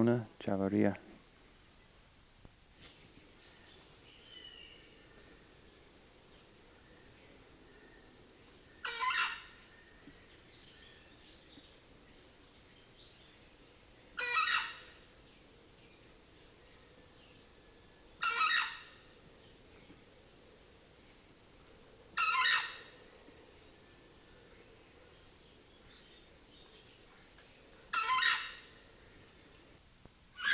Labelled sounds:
Northern Screamer (Chauna chavaria)
- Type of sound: song